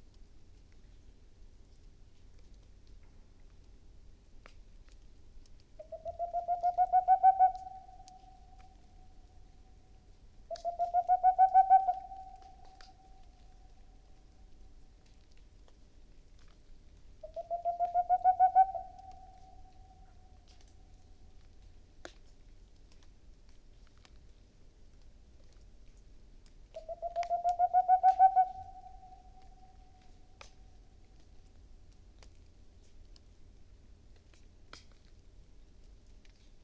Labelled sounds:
Boreal Owl (Aegolius funereus)
- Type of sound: song